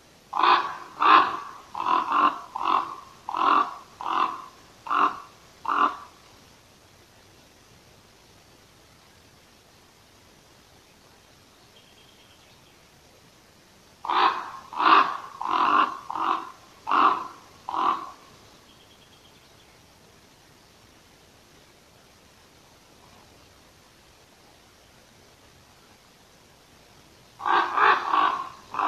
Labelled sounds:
Northern Raven (Corvus corax)
- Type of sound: call